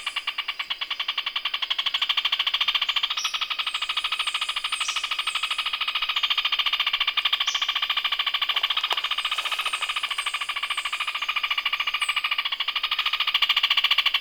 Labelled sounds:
Bamboo Foliage-gleaner (Anabazenops dorsalis)